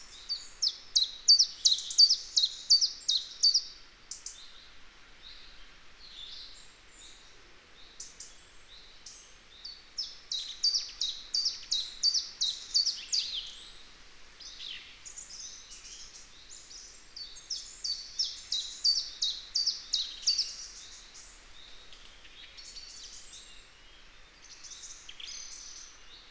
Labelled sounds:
Common Chiffchaff (Phylloscopus collybita)
- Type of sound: song
- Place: Fécamp, Seine-Maritime, Normandie, France
- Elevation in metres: 20
- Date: 2020-06-07 07:39
- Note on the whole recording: Tascam DR05 - Dodotronic AOM5024L parabole. And the ocean in background